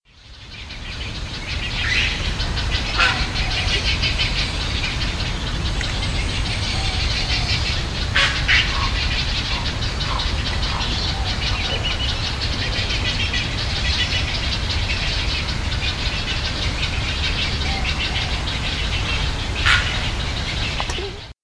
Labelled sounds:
Purple Heron (Ardea purpurea)
- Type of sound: call
- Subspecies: manilensis
- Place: Singapore
- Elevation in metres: 40
- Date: 2010-06-25 09:30
- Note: Largest colony of Purple Heron in Singapore as of 2010, together with some Grey Herons